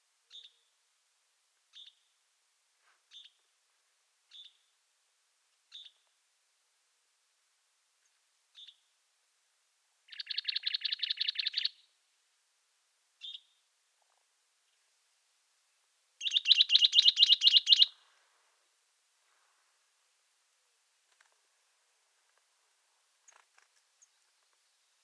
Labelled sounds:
Juniper Titmouse (Baeolophus ridgwayi)